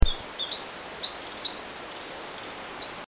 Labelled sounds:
Malagasy Green Sunbird (Cinnyris notatus)
- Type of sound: call
- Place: Ranomafana National Park, Madagascar
- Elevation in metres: 1200
- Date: 1993-10-23
- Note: Previously published on AVoCet as AV10341. Certainty: slightly less than 100%. ID determined by: not specifically indicated; recordist normally sees birds recorded and indicates if any question. GPS: Google Earth